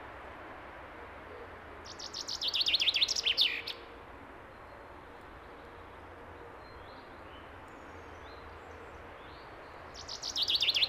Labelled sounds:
Common Chaffinch (Fringilla coelebs)